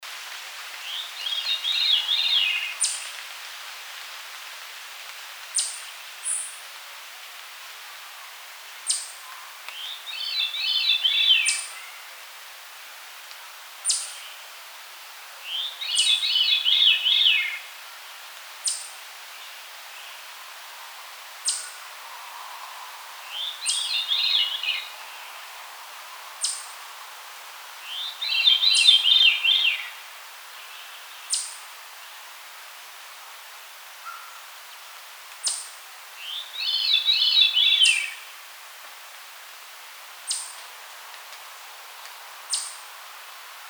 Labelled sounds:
Veery (Catharus fuscescens)
- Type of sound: song
- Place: Kettle Moraine State Park, North Unit, Wisconsin, United States
- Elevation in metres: 320
- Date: 2016-06-04 16:01
- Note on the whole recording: Same individual as XC320424 and XC320426